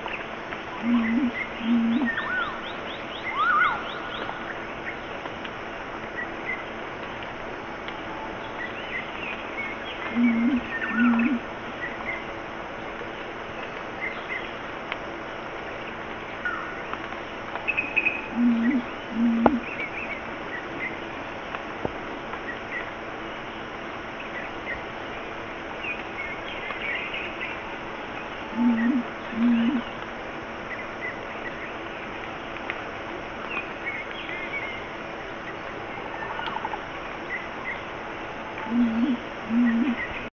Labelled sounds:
Pink-bellied Imperial Pigeon (Ducula poliocephala)
- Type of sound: song